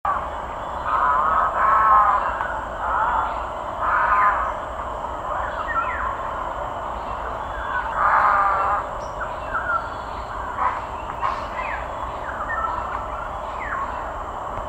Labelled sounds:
Little Egret (Egretta garzetta)
- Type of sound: call
- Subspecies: garzetta
- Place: Sungei Buloh Wetland Reserve, Singapore
- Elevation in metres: 0
- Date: 2022-06-09 09:00